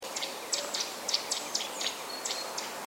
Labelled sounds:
Eurasian Nuthatch (Sitta europaea)
- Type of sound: call
- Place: Oosterhesselen, Netherlands
- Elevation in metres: 0
- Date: 2010-11-19